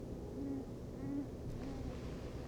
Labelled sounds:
Long-eared Owl (Asio otus)
- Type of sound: flight call, rapid calls in flight from a male
- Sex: male
- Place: Villepreux, Yvelines, Île-de-France, France
- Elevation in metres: 80
- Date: 2020-04-01 02:30